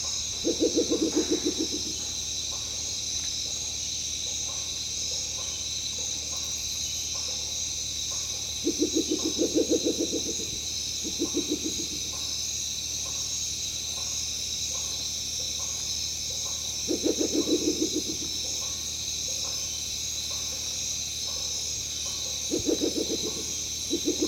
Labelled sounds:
Spectacled Owl (Pulsatrix perspicillata)
- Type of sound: duet, song
- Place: Saül, Arrondissement de St.-Laurent-du-Maroni, French Guiana
- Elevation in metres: 220
- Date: 2022-11-17 21:00
- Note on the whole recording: +24dB, not filtered. Mixpre3 + BP 4025 Duet during the night